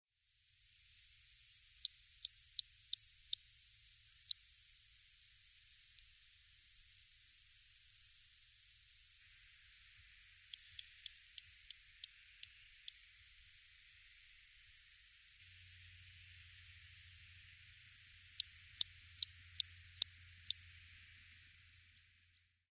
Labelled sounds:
Large Marsh Grasshopper (Stethophyma grossum)
- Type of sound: calling song
- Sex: male
- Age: adult
- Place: Matley Bog, New Forest, United Kingdom
- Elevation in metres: 20
- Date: 2019-09-14 14:00
- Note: Calling song from a male Large Marsh Grasshopper (Stethophyma grossum) on Bog Myrtle in quaking bog. Fairly audible (~2.7-21.1 kHz) ticking/popping sound with 6-8 elements in 2.1-2.4 sec at ~23°C. Sonation/percussion produced by striking the hind tibia against the end of the forewing tips